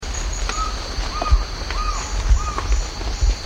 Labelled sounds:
Black-throated Trogon (Trogon rufus)
- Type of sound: call, song
- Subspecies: sulphureus
- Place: Tiputini Biodiversity Station, Napo, Ecuador
- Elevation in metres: 240
- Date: 1999-08-11 09:00